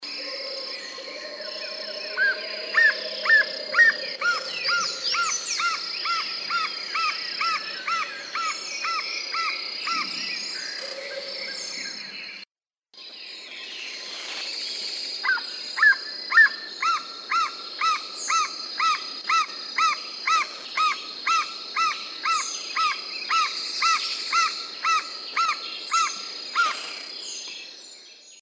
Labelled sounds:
Green-barred Woodpecker (Colaptes melanochloros)
- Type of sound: song
- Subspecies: melanochloros
- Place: PP Cruce Caballero, Misiones, Argentina
- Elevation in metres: 650
- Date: 2002-11-21 06:33
- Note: Montane forest. One natural song and one after playback. Same bird as recorded in XC332734